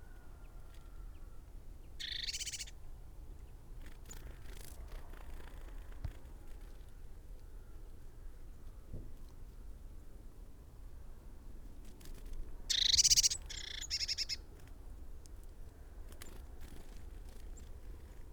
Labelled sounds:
Eurasian Blue Tit (Cyanistes caeruleus)